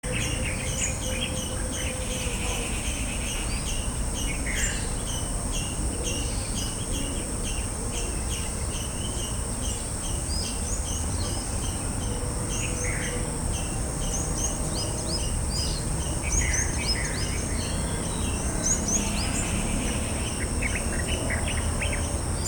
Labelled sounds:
Rufous Treepie (Dendrocitta vagabunda)
- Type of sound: call
- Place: Bardez (near Calangute), North Goa, Goa, India
- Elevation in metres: 10
- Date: 2014-11-16 08:00